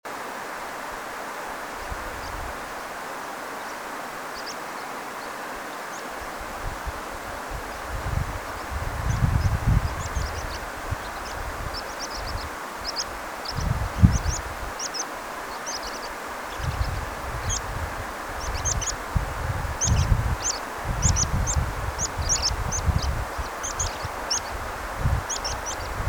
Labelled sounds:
Meadow Pipit (Anthus pratensis)
- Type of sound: flight call
- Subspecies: pratensis
- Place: Beinn MacDuibh, Am Mhonaidh Ruadh, Scotland, United Kingdom
- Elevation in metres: 1300
- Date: 2021-09-04 06:33